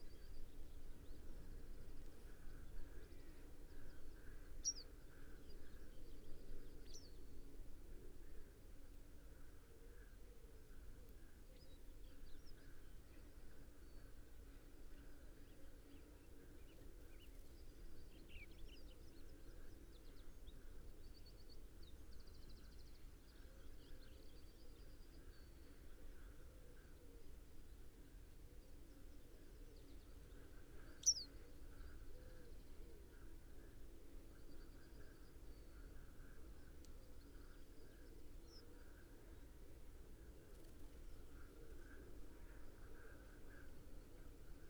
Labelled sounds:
Western Yellow Wagtail (Motacilla flava)